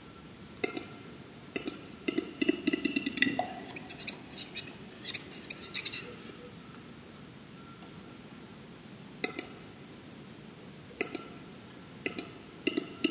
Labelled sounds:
Western Capercaillie (Tetrao urogallus)